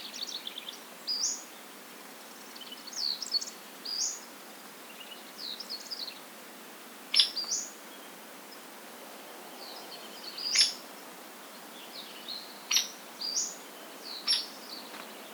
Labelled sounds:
Hairy Woodpecker (Leuconotopicus villosus)
- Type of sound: call